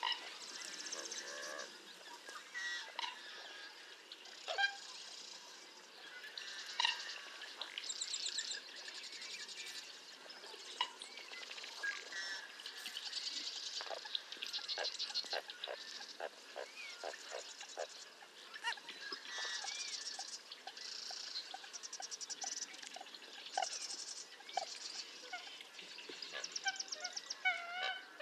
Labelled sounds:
American Coot (Fulica americana)
- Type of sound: call